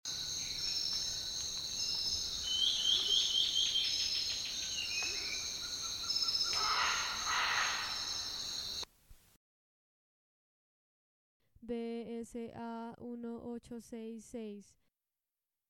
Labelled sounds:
White-cheeked Antbird (Gymnopithys leucaspis)